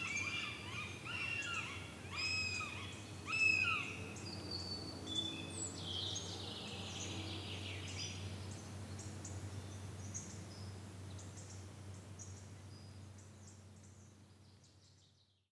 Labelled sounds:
Northern Goshawk (Accipiter gentilis)